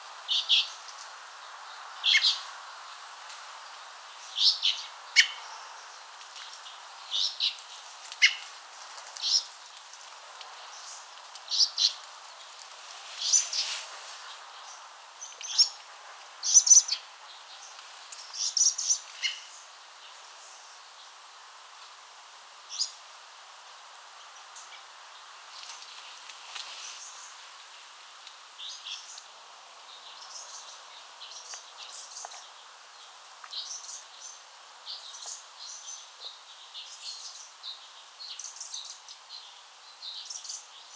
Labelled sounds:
Redwing (Turdus iliacus)
- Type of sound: alarm call, call, flight call, various calls
- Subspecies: coburni
- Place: Northeastern Region, Iceland
- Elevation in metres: 280
- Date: 2018-07-31 06:00